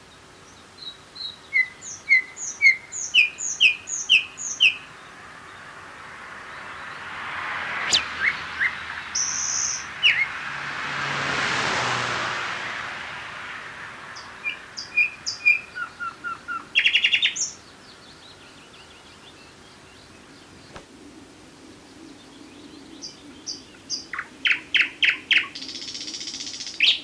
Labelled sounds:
Thrush Nightingale (Luscinia luscinia)
- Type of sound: song